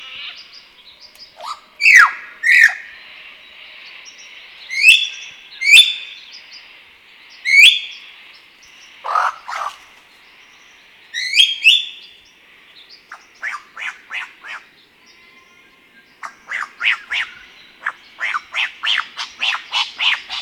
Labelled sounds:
Superb Lyrebird (Menura novaehollandiae)
- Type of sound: call, song
- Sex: female
- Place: Royal National Park, New South Wales, Australia
- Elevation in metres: 40
- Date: 2016-10-18 06:00
- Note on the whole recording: Adult female. Mostly Australian King Parrot mimicry with native calls included